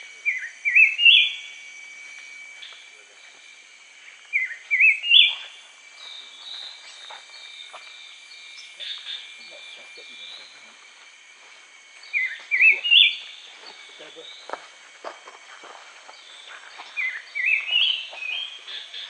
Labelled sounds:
White-chested Babbler (Pellorneum rostratum)
- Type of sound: song
- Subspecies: rostratum
- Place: Panti Bird Sanctuary, Johor, Malaysia
- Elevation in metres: 10
- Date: 2023-06-11 10:00